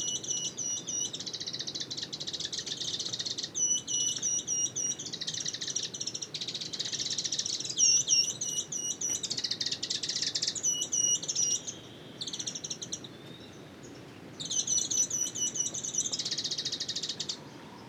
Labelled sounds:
White-browed Fulvetta (Fulvetta vinipectus)
- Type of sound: call